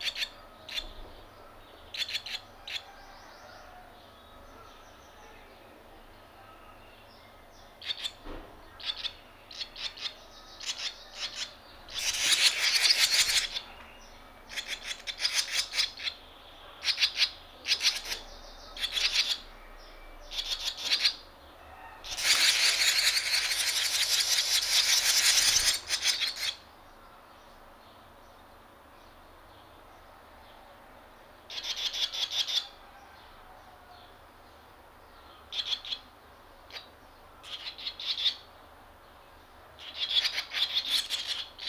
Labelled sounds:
Barn Swallow (Hirundo rustica)
- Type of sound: begging call